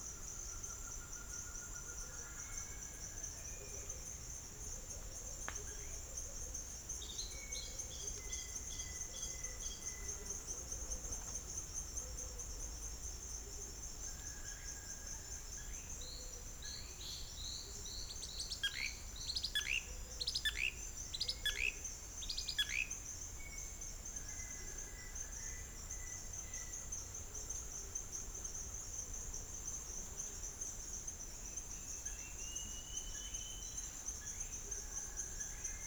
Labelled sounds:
Blue-crowned Manakin (Lepidothrix coronata)
- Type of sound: song